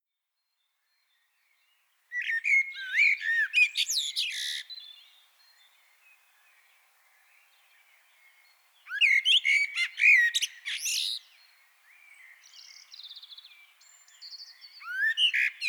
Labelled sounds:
Common Blackbird (Turdus merula)
- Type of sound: dawn song
- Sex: male
- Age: adult
- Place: Essen-Werden, Ruhrgebiet, Nordrhein-Westfalen, Germany
- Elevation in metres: 90
- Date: 2018-04-06 06:07
- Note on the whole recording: 101 - TA18